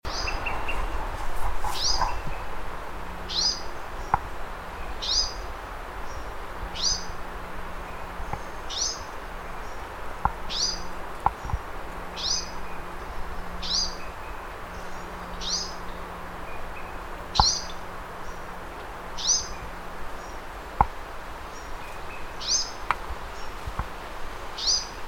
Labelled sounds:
Bewick's Wren (Thryomanes bewickii)
- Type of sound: call
- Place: Rocky Point Bird Observatory, Metchosin, Vancouver Island, BC, Canada
- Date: 2012-07-23 08:00
- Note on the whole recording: not great recording Recorded on a Marantz PMD661 recorder using a Sennheiser ME66 microphone